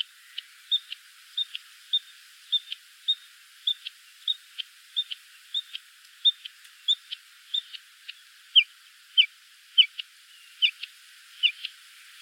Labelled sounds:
Bluethroat (Luscinia svecica)
- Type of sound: alarm call